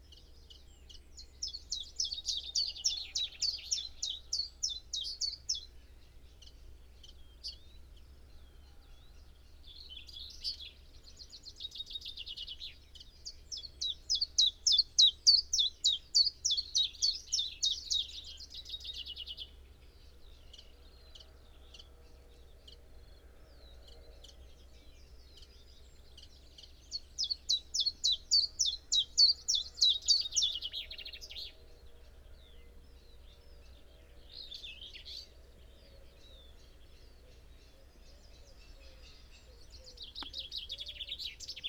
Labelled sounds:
Common Chiffchaff (Phylloscopus collybita)